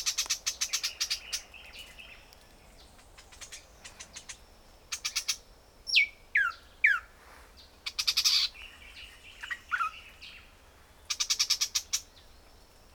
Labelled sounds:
Long-billed Wren (Cantorchilus longirostris)
- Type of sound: call